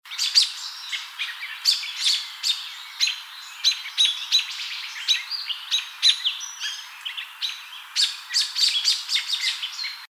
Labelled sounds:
American Robin (Turdus migratorius)
- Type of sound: call
- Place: Palmyra, NJ, United States
- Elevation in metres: 40
- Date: 2006-05-25 08:00